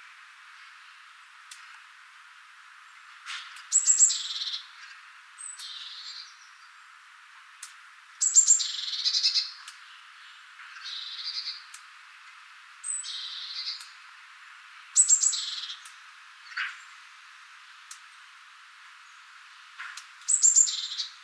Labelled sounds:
Eurasian Blue Tit (Cyanistes caeruleus)
- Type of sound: 'alarm angry'